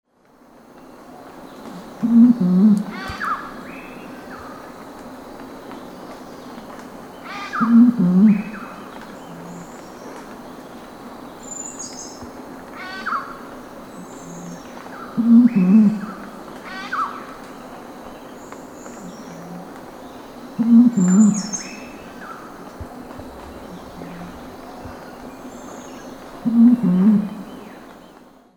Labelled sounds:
White-bellied Imperial Pigeon (Ducula forsteni)
- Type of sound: song
- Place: Lore Lindu National Park, Sulawesi, Indonesia
- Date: 2009-09-20